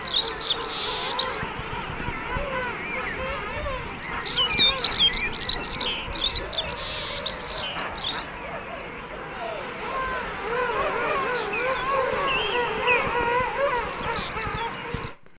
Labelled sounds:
South Georgia Pipit (Anthus antarcticus)
- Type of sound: song